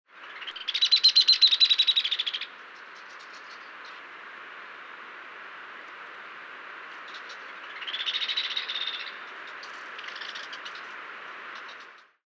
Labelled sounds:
Crag Chilia (Ochetorhynchus melanurus)
- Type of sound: song
- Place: El Yeso road (lower part), Región Metropolitana, Chile
- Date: 2018-11-30 08:00